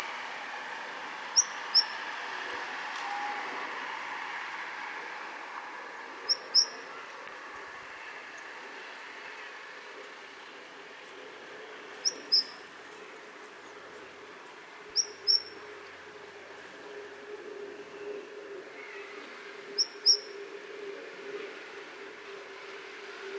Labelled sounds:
Great Tit (Parus major)
- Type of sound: alarm call
- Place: Wetteraukreis (near Frankfurt am Main), Darmstadt, Hessen, Germany
- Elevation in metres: 160
- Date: 2018-11-08 15:00
- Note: Bird perched in small tree calling in vincinity of a domestic cat on a roof close by